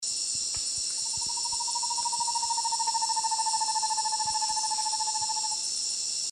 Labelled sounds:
Foothill Screech Owl (Megascops roraimae)
- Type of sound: song
- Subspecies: roraimae
- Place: Almeirim/Pará, Brazil
- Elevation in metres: 270
- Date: 2011-09-07 19:00